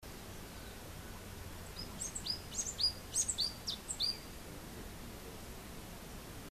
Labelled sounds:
Blue-and-yellow Tanager (Rauenia bonariensis)
- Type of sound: song
- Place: Provincia de Cañar, Ecuador
- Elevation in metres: 2600
- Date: 2016-06-09 09:00